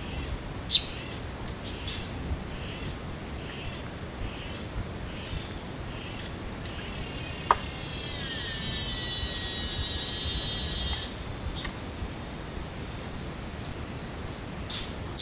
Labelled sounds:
Rufous Gnateater (Conopophaga lineata)
- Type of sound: call